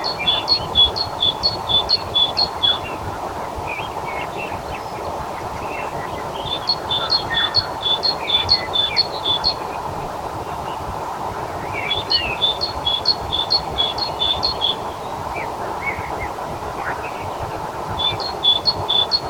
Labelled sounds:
Great Tit (Parus major)
- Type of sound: song